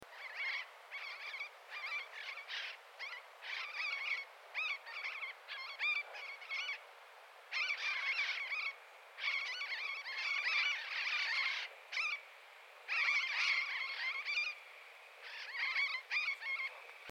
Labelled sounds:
Yellow-eared Parrot (Ognorhynchus icterotis)
- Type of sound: flight call
- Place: Jardin, Antioquia, Colombia
- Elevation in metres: 2800
- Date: 2008-02-09 17:05
- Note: This is a part of the big flock (200birds!)